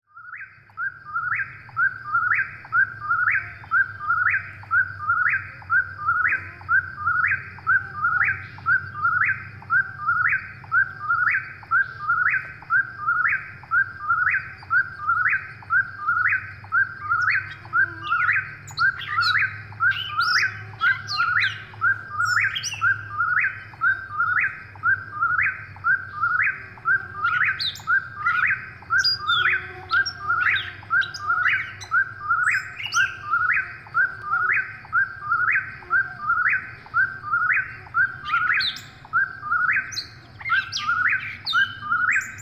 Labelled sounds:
Eastern Whip-poor-will (Antrostomus vociferus)
- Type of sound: call, song
- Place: Desert Natural Area, Marlborough, MA, United States
- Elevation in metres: 70
- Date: 2016-05-28 20:30
- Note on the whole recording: Recorded in Marlborough, Middlesex CO, Massachusetts in the controlled burn, Desert Natural Area. Habitat: scrub, pitch pine, mixed forestland bordering. Recording modified: Frequency attenuation below 100 Hz to reduce traffic roar. Equipment used: Recorder: Fostex FR-2LE CF Format: .WAV sampling rate/bit depth 48 kHz/24 Microphones: AT4022 X2 housed in a SASS (binaural recording) Accessories: DSLR frame, SASS, monitoring headphones